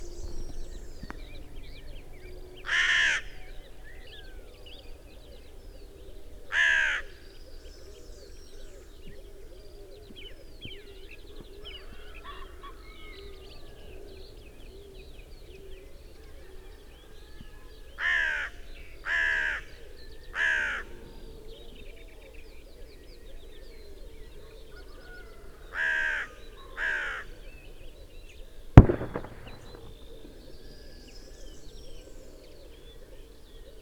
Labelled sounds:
Carrion Crow (Corvus corone)
- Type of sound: call
- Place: Ryedale District (near Helperthorpe), North Yorkshire, England, United Kingdom
- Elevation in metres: 80
- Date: 2011-05-21 05:38
- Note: Carrion crow calls ... not filtered ... parabolic ... bird scarer at end